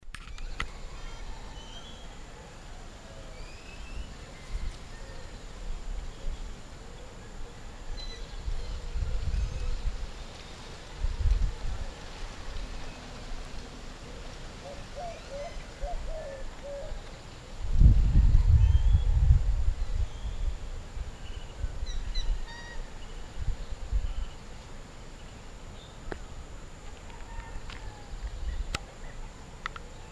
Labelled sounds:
White-winged Dove (Zenaida asiatica)
- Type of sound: song
- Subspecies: asiatica
- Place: Mangroves east of Milton Bight, José Santos Guardiola, Bay Islands (Roatán), Honduras
- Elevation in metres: 10
- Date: 2014-06-11 05:30
- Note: Song sounds to be incomplete; it begins at 0:14 and is given just once